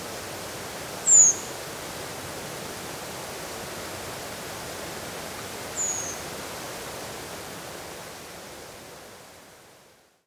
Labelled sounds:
Redwing (Turdus iliacus)
- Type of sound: nocturnal flight call
- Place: Chassey, Côte-d'Or, Bourgogne-Franche-Comté, France
- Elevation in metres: 320
- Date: 2021-10-11 01:27